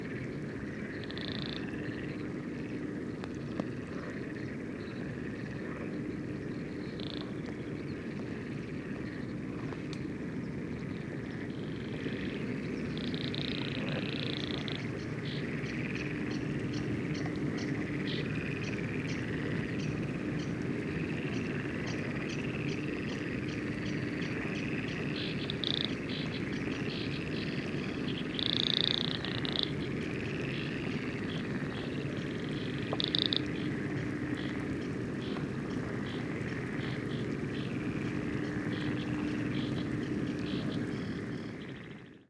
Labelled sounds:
Baillon's Crake (Zapornia pusilla)
- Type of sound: song
- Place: Arrondissement du Havre (near Sandouville), Seine-Maritime, Normandie, France
- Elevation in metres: 0
- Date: 2021-06-04 01:16
- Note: Dodotronic parabolic stereo mic + Tascam DR05X Backgroung : - edible frog - sedge warbler - industrial low frequency noise - light rain 2 birds are singing : - loudest one at approx 1.3s/7.1s/13.2s/25.4/29.0s/33.2s - at 11,8s : another bird is singing, reply from the loudest one at 13.2s turning parabolic mic at 15s to record the loudest bird Persons with me : Thomas Domalain, Mickael Dehaye, Jean Courtin, Gunter De Smet